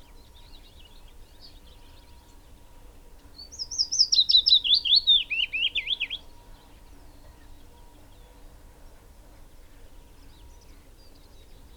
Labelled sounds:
Willow Warbler (Phylloscopus trochilus)
- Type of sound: song